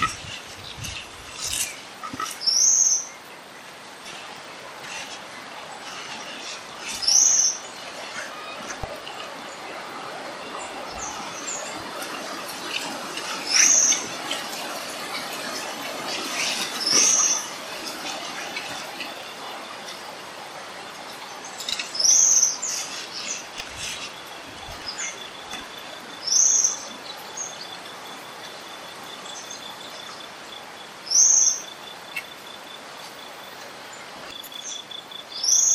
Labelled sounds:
Tropical Kingbird (Tyrannus melancholicus)
- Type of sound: song